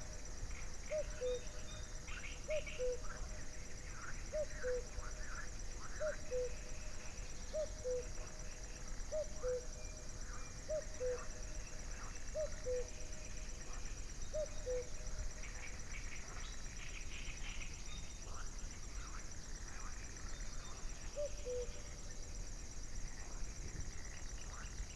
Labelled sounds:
Common Cuckoo (Cuculus canorus)
- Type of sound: song